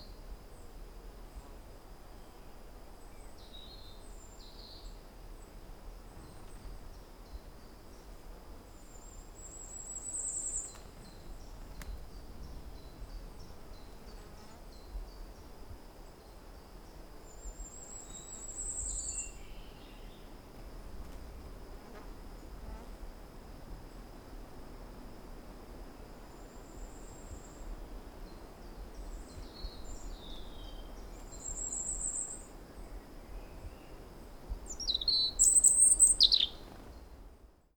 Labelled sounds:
European Robin (Erithacus rubecula)
- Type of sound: song